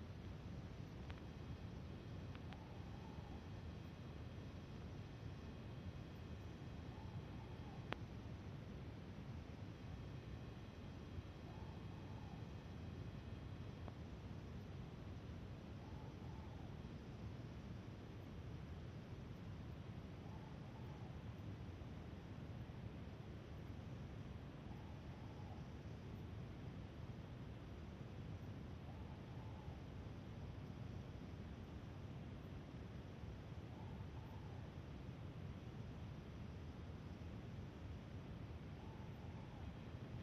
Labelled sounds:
Ivory-breasted Pitta (Pitta maxima)
- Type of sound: song